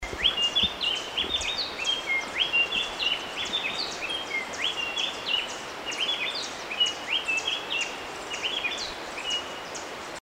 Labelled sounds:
Grey-breasted Wood Wren (Henicorhina leucophrys)
- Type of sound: song
- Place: Sevegre Lodge, San Gerardo de Dota, Costa Rica
- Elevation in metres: 2200
- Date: 2014-01-20 09:30